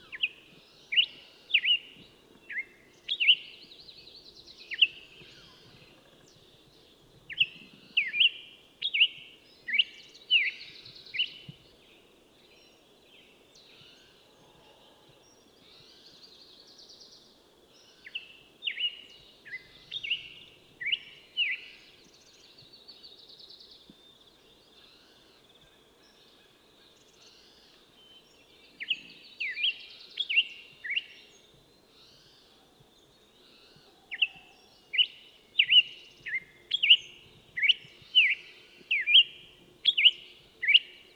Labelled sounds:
Hepatic Tanager (Piranga hepatica)
- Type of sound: song